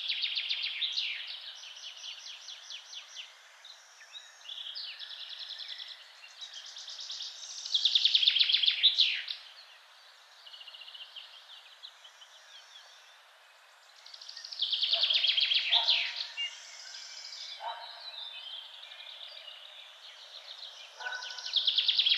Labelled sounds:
Common Chaffinch (Fringilla coelebs)
- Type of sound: song